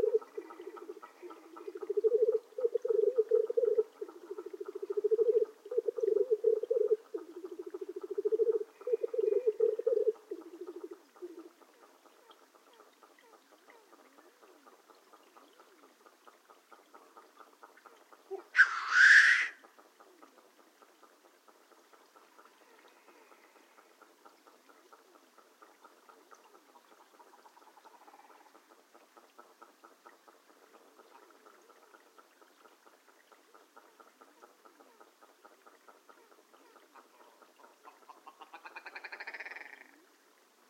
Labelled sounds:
Willow Ptarmigan (Lagopus lagopus)